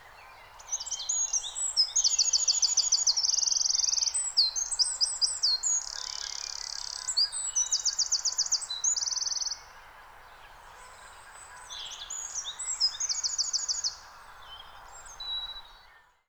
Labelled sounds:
Eurasian Wren (Troglodytes troglodytes)
- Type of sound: song